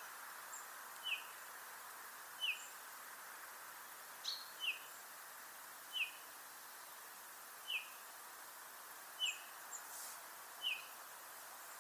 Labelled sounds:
Eurasian Bullfinch (Pyrrhula pyrrhula)
- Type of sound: call